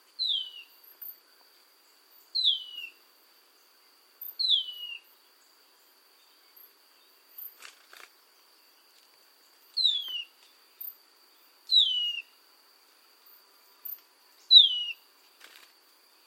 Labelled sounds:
Golden-faced Tyrannulet (Zimmerius chrysops)
- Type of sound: call
- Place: Reinita Cielo Azul ProAves Reserve, Santander, Colombia
- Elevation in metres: 1400
- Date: 2016-12-24 13:30